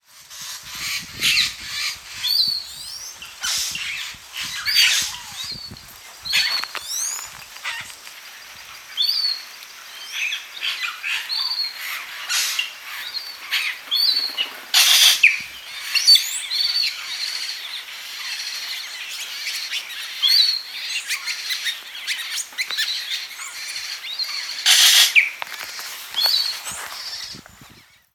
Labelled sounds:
Piratic Flycatcher (Legatus leucophaius)
- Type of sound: call
- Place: Sacha Lodge, Sucumbios, Ecuador
- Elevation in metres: 240
- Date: 2019-01-22 12:40
- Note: Bird sitting on top of palm tree 20 feet away. Tropical rain forest